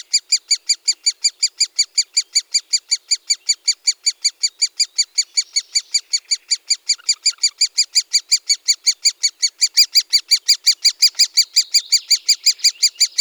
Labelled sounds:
Great Spotted Woodpecker (Dendrocopos major)